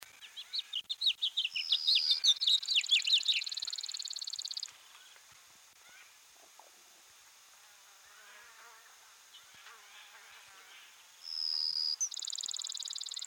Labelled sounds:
Brewer's Sparrow (Spizella breweri)
- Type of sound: song
- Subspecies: breweri
- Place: Mound Springs Valley, San Bernardino Mountains, United States
- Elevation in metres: 1600
- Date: 1998-05-17
- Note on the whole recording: simple song